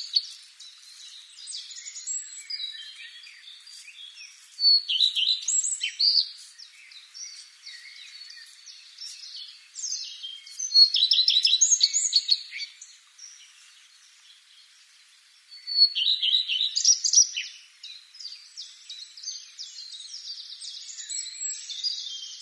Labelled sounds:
Common Redstart (Phoenicurus phoenicurus)